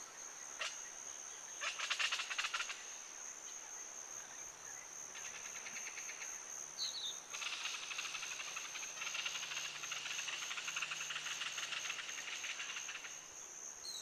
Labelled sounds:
Ringed Kingfisher (Megaceryle torquata)
- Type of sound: call
- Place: San Carlos, Alajuela Province, Costa Rica
- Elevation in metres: 50
- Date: 2018-11-29 12:45
- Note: 2 bids calling perched above the water. +10dB, ME66 + ZOOM H5